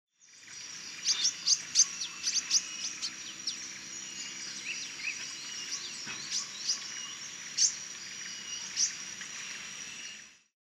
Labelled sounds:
Brown-throated Sunbird (Anthreptes malacensis)
- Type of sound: call
- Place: Rainforest Discovery Center, Sepilok, Sabah, Borneo, Malaysia
- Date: 2017-02-11 07:45